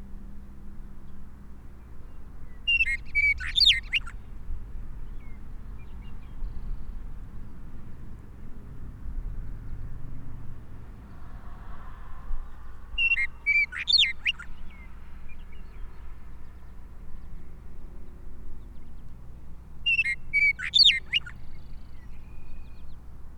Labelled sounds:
Western Meadowlark (Sturnella neglecta)
- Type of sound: song